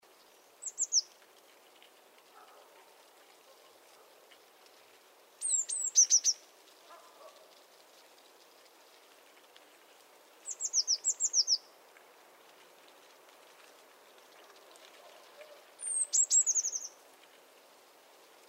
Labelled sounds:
Eurasian Blue Tit (Cyanistes caeruleus)
- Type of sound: song
- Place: Vistula River near Warsaw, Poland
- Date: 2009-11-29 14:00
- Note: territorial song the same male as before to female, thirst 3 note taken from motive before was given before changing the motive of song to mix of 2 motives used before – unusual in this time in Central Poland